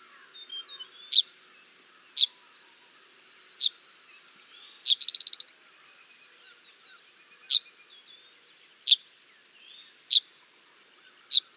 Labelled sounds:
Eastern Meadowlark (Sturnella magna)
- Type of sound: call